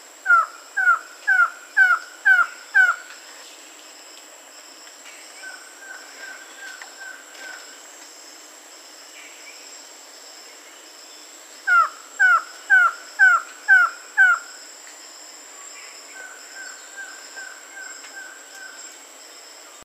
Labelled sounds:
White-shouldered Antshrike (Thamnophilus aethiops)
- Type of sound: song